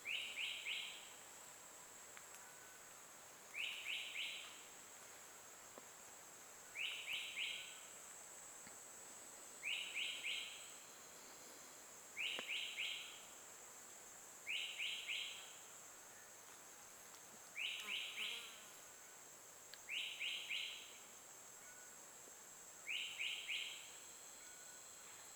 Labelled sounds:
Dusky Long-tailed Cuckoo (Cercococcyx mechowi)